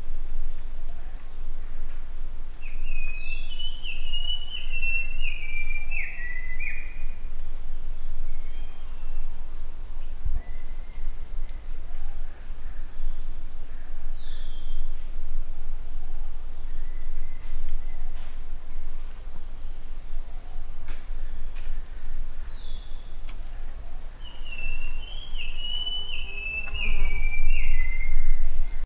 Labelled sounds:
Moustached Babbler (Malacopteron magnirostre)
- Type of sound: song